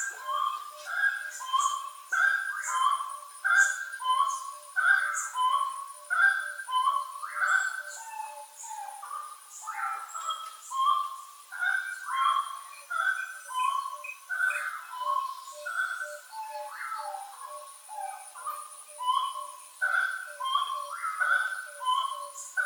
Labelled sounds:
Grey-cowled Wood Rail (Aramides cajaneus)
- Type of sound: song